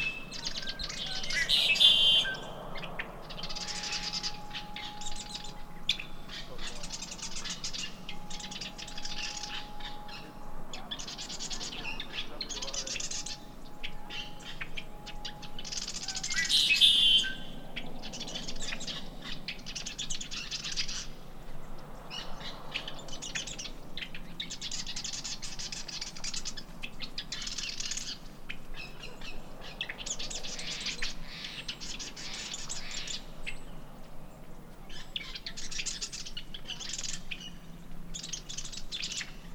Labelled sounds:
Red-winged Blackbird (Agelaius phoeniceus)